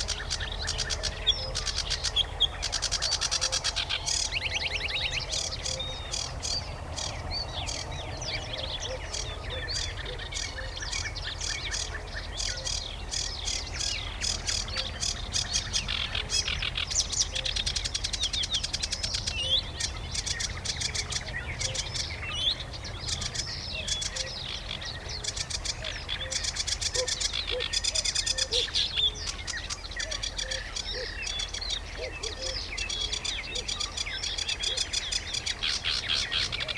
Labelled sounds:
Sedge Warbler (Acrocephalus schoenobaenus)
- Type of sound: song